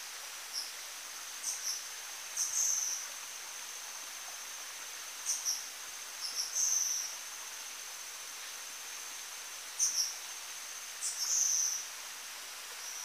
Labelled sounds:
White-throated Kingbird (Tyrannus albogularis)
- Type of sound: dawn song